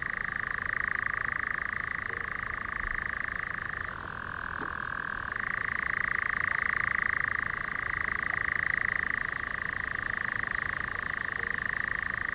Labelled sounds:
European Nightjar (Caprimulgus europaeus)
- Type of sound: song